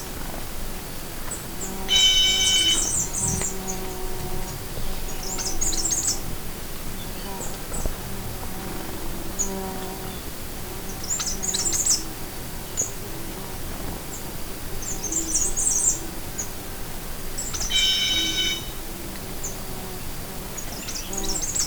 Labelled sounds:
White-eared Solitaire (Entomodestes leucotis)
- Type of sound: song
- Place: Apa-Apa, La Paz, BO, Bolivia
- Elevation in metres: 2400
- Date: 2005-03-12 17:32
- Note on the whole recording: Habitat: Cloudforest. Weather: Clear. Perch height: flying overheadm. Id-ed by: Voice?. Sex of main vocalizer: ?. Number vocalizing: 1